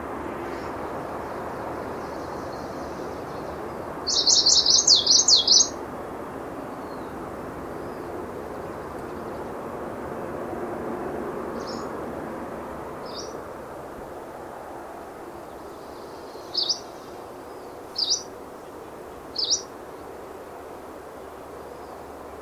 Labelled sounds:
Greenish Warbler (Phylloscopus trochiloides)
- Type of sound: call, song
- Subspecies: obscuratus
- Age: adult
- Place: Baxi, Sichuan, China
- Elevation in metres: 3600
- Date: 2016-06-07 08:30